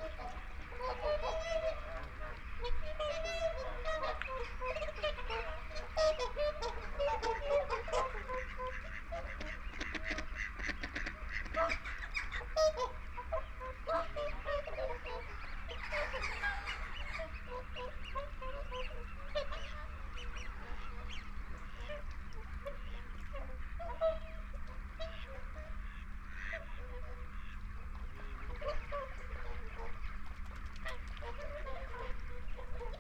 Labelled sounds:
Whooper Swan (Cygnus cygnus)